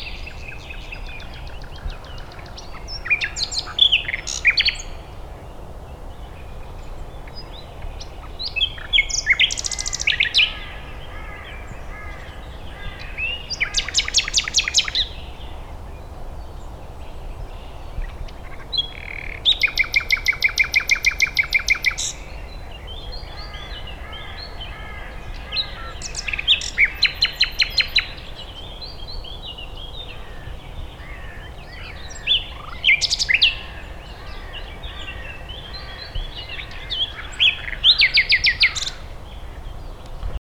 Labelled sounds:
Common Nightingale (Luscinia megarhynchos)
- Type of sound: song